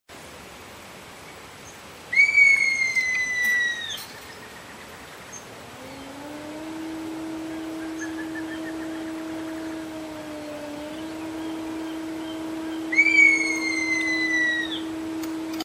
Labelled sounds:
Grey-lined Hawk (Buteo nitidus)
- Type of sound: song
- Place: Terezópolis de Goiás, Fazenda Santa Branca Ecoturismo, Goiás, Brazil
- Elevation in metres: 800
- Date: 2017-08-04 07:48